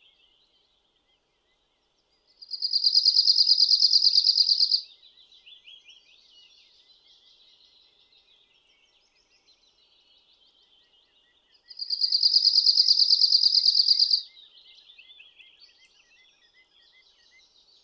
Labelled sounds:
Arctic Warbler (Phylloscopus borealis)
- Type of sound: song